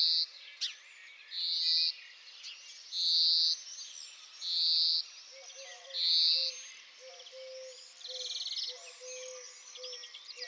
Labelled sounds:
European Greenfinch (Chloris chloris)
- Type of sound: song